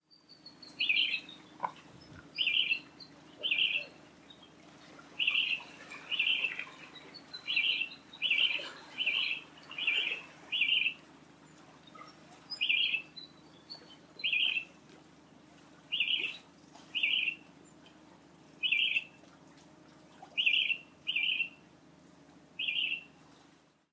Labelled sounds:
Sombre Greenbul (Andropadus importunus)
- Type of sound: song
- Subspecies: insularis
- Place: Chale Island, Kwale, Kenya
- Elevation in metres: 0
- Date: 2017-07-24 07:05
- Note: Recorder: iPhone 5s; amplified, background noise reduced using Audacity